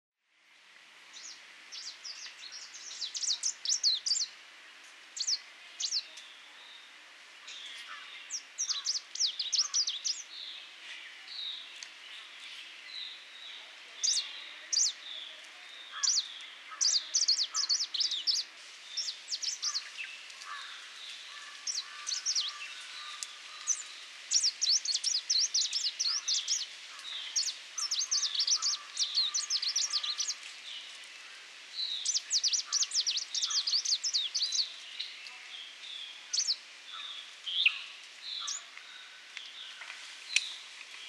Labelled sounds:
Greenish Warbler (Phylloscopus trochiloides)
- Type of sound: call, song
- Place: Cairn Hill Forest, Ooty, The Nilgiris County, Tamil Nadu, India
- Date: 2017-04-17 10:30